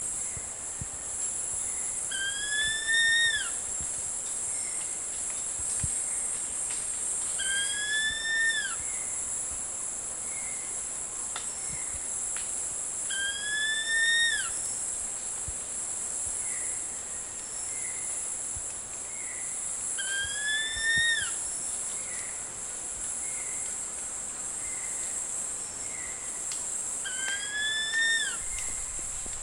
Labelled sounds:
Rufous-tailed Flatbill (Ramphotrigon ruficauda)
- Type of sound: song
- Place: Junglaven area, Amazonas, Venezuela
- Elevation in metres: 100
- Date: 1993-11-01
- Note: ID certainty 100%. (Archiv. tape 5 side B track 70 seq. A)